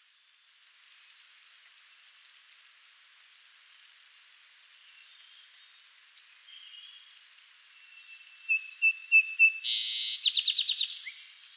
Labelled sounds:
Song Sparrow (Melospiza melodia)
- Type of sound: song